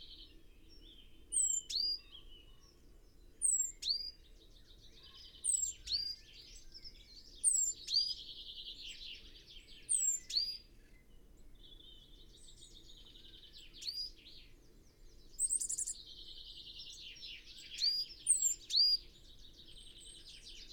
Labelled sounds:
Coal Tit (Periparus ater)